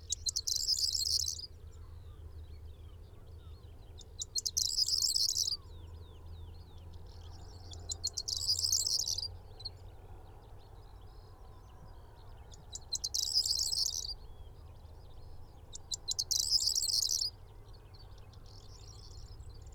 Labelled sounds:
Corn Bunting (Emberiza calandra)
- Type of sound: song